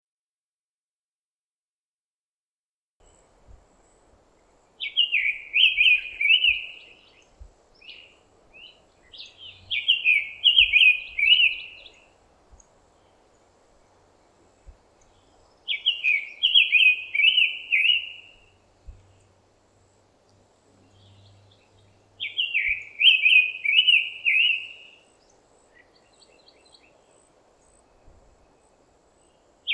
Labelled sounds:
Summer Tanager (Piranga rubra)
- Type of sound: song
- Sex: male
- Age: adult
- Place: Branford, Lafayette County, Florida, United States
- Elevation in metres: 20
- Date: 2021-05-14 08:30
- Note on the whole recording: First year male SUTA photographed and recorded in mature Slash Pines (Pinus elliottii) with open understory. Normalized and very minor noise reduction, 3 sec silence generated at intro and exit